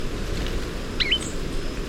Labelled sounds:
Comoros Cuckooshrike (Ceblepyris cucullatus)
- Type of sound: call
- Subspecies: moheliensis
- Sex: female
- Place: Miringoni, Fomboni, Mwali, Comoros
- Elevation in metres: 220
- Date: 2017-10-13 10:00
- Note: Call heard a few times, but only recorded once